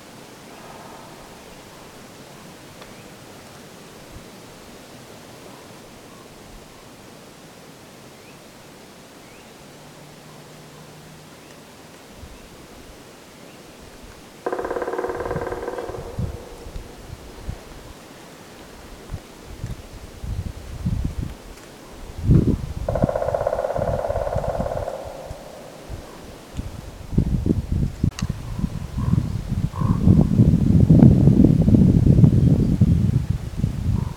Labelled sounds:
Black Woodpecker (Dryocopus martius)